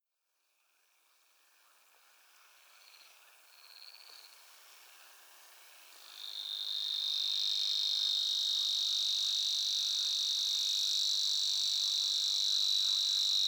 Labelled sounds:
Savi's Warbler (Locustella luscinioides)
- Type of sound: song
- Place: Kropswolde, Hoogezand-Sappemeer, Groningen, Netherlands
- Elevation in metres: 0
- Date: 2017-06-01 23:49